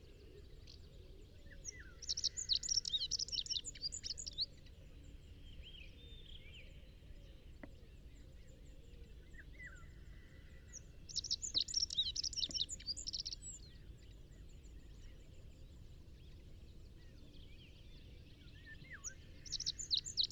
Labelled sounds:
Rock Bunting (Emberiza cia)
- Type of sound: song